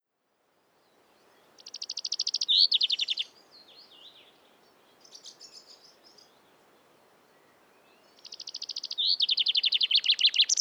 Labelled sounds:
Common Chaffinch (Fringilla coelebs)
- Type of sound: song
- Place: Rõude, Lääne-Nigula Parish, Lääne maakond, Estonia
- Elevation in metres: 10
- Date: 2021-06-03 18:30